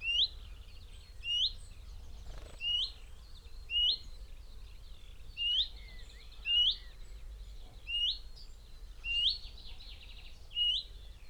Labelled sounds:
Willow Warbler (Phylloscopus trochilus)